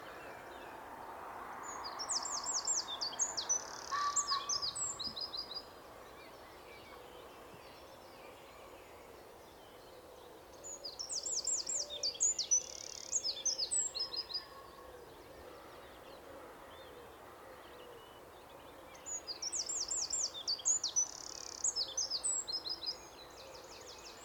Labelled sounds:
Eurasian Wren (Troglodytes troglodytes)
- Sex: male
- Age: adult
- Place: Arrondissement d'Abbeville (near Cahon), Somme, Hauts-de-France, France
- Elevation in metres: 0
- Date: 2021-04-15 07:31